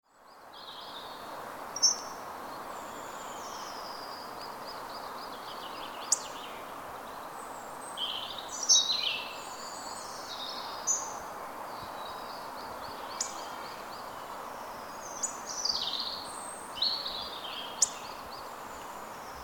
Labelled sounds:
Hawfinch (Coccothraustes coccothraustes)
- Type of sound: call
- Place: Laajalahti, Espoo, Uusimaa, Finland
- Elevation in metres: 20
- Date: 2018-04-22 12:25